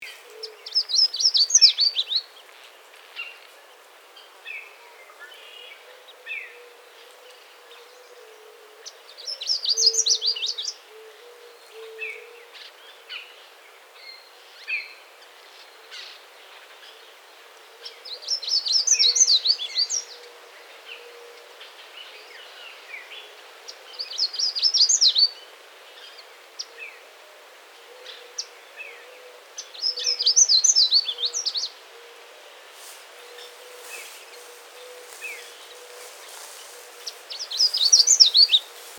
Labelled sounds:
Chestnut-sided Warbler (Setophaga pensylvanica)
- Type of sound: song
- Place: Two Buttes SWA, Baca Co., Colorado, United States
- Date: 2008-05-20 09:40
- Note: song from a migrating individual, slightly out of range